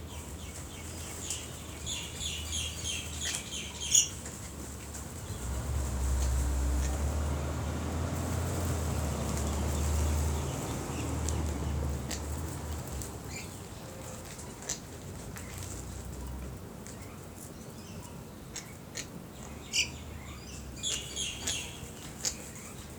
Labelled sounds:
Australian White Ibis (Threskiornis molucca)
- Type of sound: call